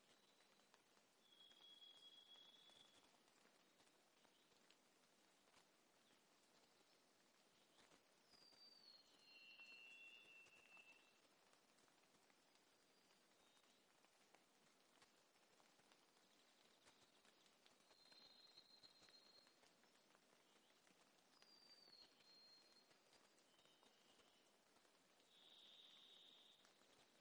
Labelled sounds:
Varied Thrush (Ixoreus naevius)
- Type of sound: song